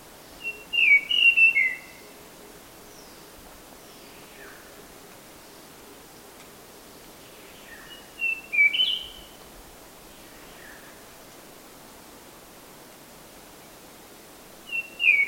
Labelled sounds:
Olive-flanked Ground Robin (Cossypha anomala)
- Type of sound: song